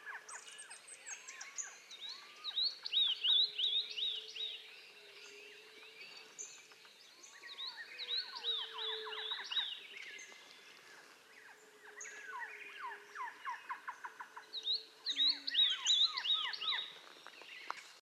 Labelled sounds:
Red-breasted Chat (Granatellus venustus)
- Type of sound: song